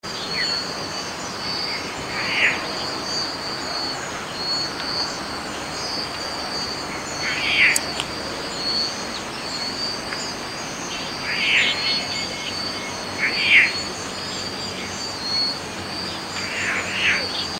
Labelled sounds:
Splendid Starling (Lamprotornis splendidus)
- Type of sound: call
- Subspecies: splendidus
- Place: Hotel Mondial, Bamenda, Cameroon
- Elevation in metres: 1300
- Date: 2012-04-02
- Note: Calling from the wooded gulley behind our hotel, flew into the tree right across from our balcony where is did this growling call after I played back XC99719